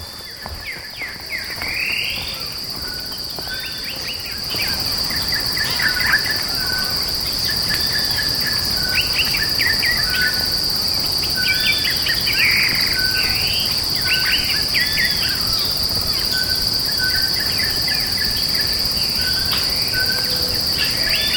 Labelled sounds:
Blue-grey Saltator (Saltator coerulescens)
- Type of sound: call, song, mosquitos
- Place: Pilcomayo, Formosa, Argentina
- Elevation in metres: 80
- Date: 2018-04-18 08:00